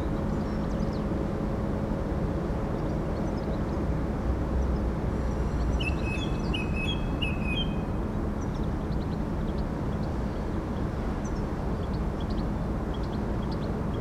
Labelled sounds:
Song Thrush (Turdus philomelos)
- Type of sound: song